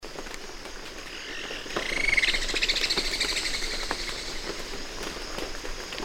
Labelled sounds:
Cinnamon-throated Woodcreeper (Dendrexetastes rufigula)
- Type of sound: call
- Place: Cristalino Jungle Lodge, MT, Brazil
- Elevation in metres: 260
- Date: 2003-11-28 05:03